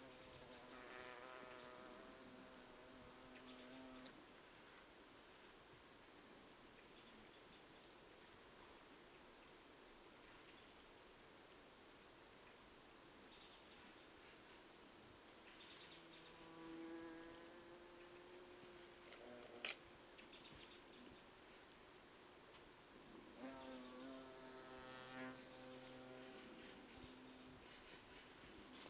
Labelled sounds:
Eurasian Pygmy Owl (Glaucidium passerinum)